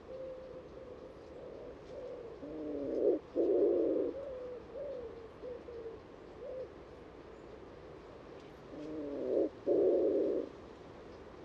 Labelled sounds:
Common Wood Pigeon (Columba palumbus)
- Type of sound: song
- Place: Marck, Pas-de-Calais, Hauts-de-France, France
- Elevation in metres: 0
- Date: 2021-09-05 07:00